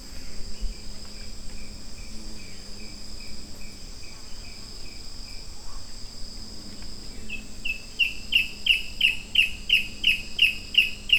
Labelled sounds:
Bamboo Antshrike (Cymbilaimus sanctaemariae)
- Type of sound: song